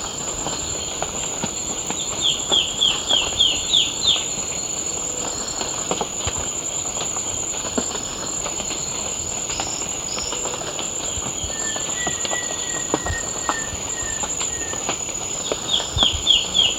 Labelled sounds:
Stub-tailed Antbird (Sipia berlepschi)
- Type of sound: song